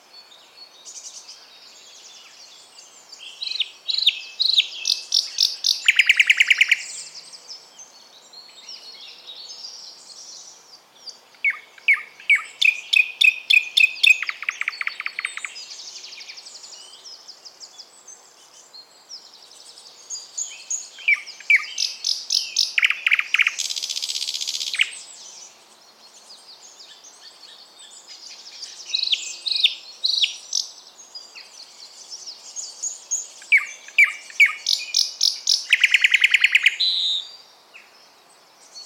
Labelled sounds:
Thrush Nightingale (Luscinia luscinia)
- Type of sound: song